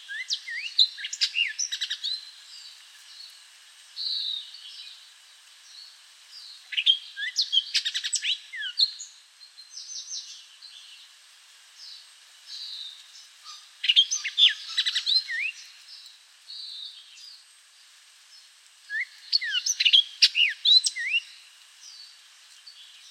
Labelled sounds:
Hooded Oriole (Icterus cucullatus)